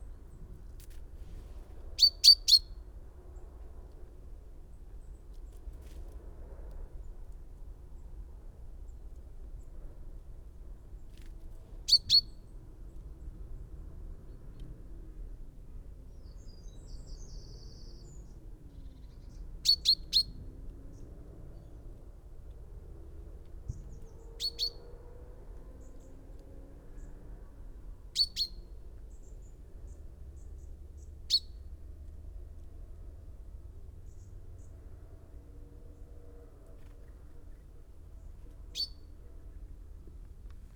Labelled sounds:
Common Chaffinch (Fringilla coelebs)
- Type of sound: call
- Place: Ryedale (near West Lutton), North Yorkshire, England, United Kingdom
- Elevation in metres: 100
- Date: 2015-02-02 08:20